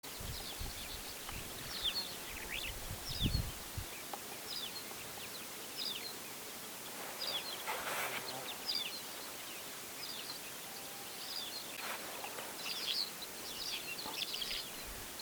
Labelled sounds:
Tawny Pipit (Anthus campestris)
- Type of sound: song
- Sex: male
- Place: Zhanakorgan District, Kyzylorda Province, Kazakhstan
- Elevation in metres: 360
- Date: 2014-05-03 07:30